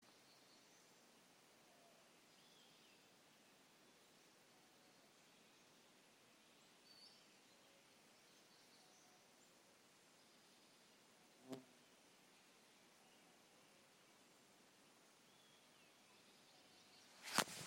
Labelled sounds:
Olive-sided Flycatcher (Contopus cooperi)
- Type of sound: song
- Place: Bellingham, Whatcom County, Washington, United States
- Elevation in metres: 40
- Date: 2019-05-05 07:00
- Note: Once at 0:03, again at 0:15. Early